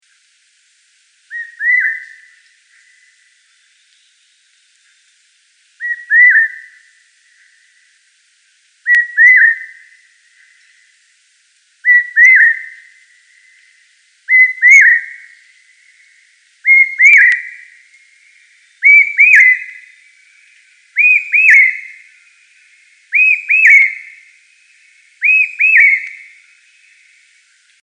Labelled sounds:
Large Hawk-Cuckoo (Hierococcyx sparverioides)
- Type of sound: song
- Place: Tam Dao, Vietnam